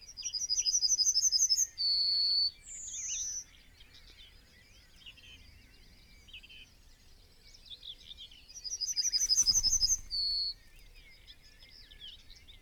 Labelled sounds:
Yellowhammer (Emberiza citrinella)
- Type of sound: song